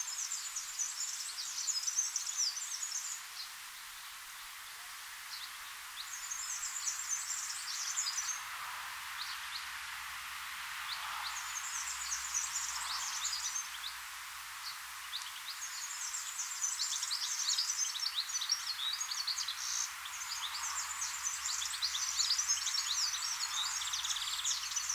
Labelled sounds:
European Serin (Serinus serinus)
- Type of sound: song